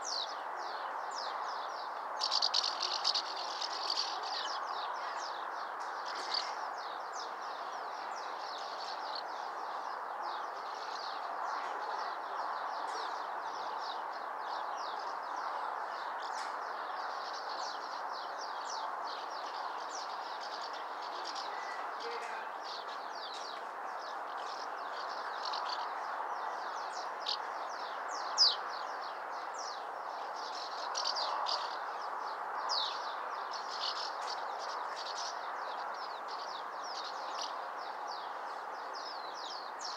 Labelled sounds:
Common House Martin (Delichon urbicum)
- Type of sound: flight call